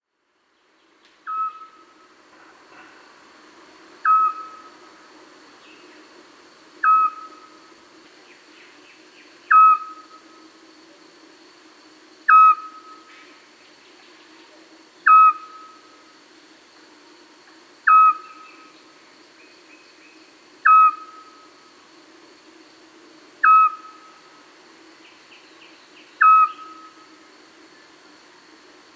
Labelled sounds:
Eurasian Scops Owl (Otus scops)
- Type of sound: song
- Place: Avesa, Verona, Veneto, Italy
- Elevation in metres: 100
- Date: 2018-05-24 22:30